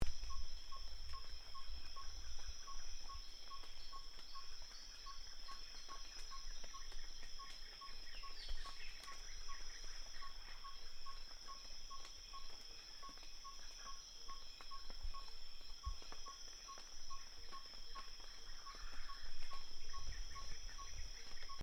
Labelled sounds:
Yellow-rumped Tinkerbird (Pogoniulus bilineatus)
- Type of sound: call
- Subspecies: leucolaimus
- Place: Mbolozoc, Wele-Nzas, Equatorial Guinea
- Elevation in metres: 600
- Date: 2013-11-27 07:30
- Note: Fast, stereotypical Pogoniulus call. Bird was located in secondary forest not far from roadside agricultural areas